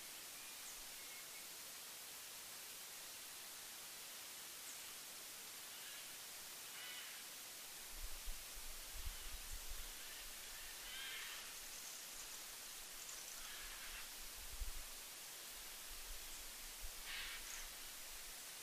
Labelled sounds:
Mistle Thrush (Turdus viscivorus)